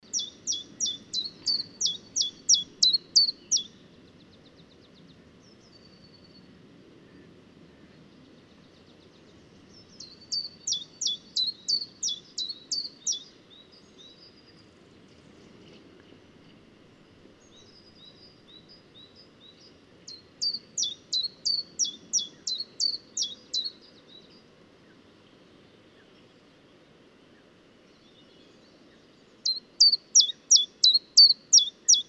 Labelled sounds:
Common Chiffchaff (Phylloscopus collybita)
- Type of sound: song
- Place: Fontaine-Française, Côte-d'Or, Bourgogne, France
- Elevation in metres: 220
- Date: 2006-04-19 11:00